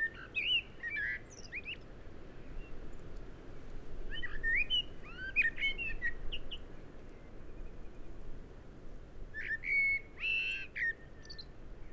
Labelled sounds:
Common Blackbird (Turdus merula)
- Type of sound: song